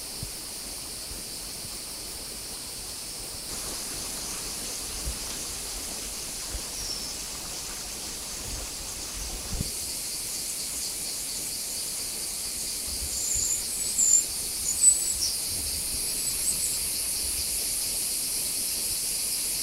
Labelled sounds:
Eyebrowed Jungle Flycatcher (Vauriella gularis)
- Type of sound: song